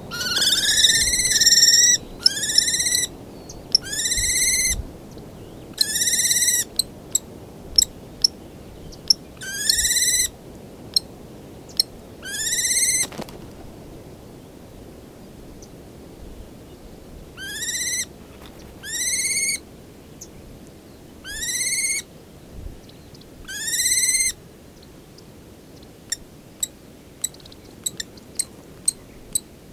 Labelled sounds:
Common Kestrel (Falco tinnunculus)